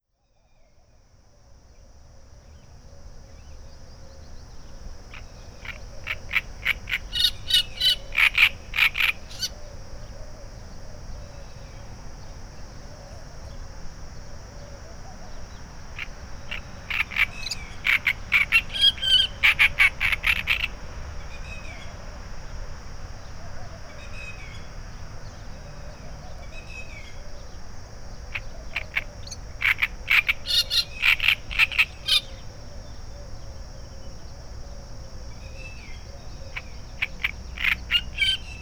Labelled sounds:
Great Reed Warbler (Acrocephalus arundinaceus)
- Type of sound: song
- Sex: male
- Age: adult
- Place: Mushreef Palace Gardens, United Arab Emirates
- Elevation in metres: 0
- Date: 2023-05-27 09:30
- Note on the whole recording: Bird present for at least a week, singing strongly in same one or two Ghaf trees in Front Wood. Allowed very close approach whilst singing from inside dense thicket. Also Red-wattled Lapwing with chicks nearby. This species is a very scarce May migrant to the UAE but May 2023 saw much larger numbers than usual, with up to four at this site for much of the second half of month